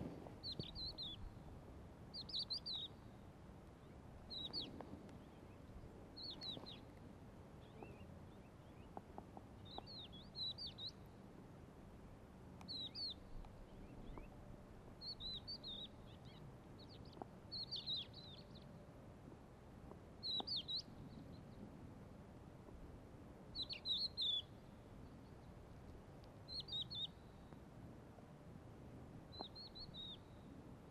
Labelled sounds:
Crested Lark (Galerida cristata)
- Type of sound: song
- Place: Zaporozhets', Zaporiz'kyi district, Zaporizhia Oblast, Ukraine
- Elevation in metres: 50
- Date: 2023-11-10 14:30